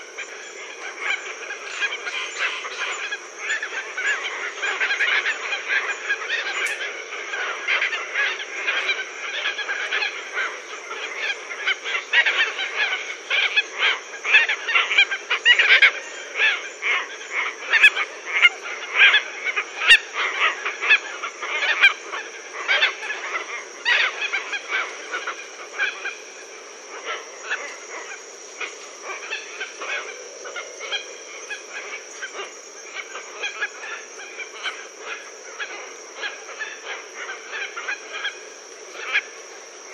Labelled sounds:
Red-tailed Tropicbird (Phaethon rubricauda)
- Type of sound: call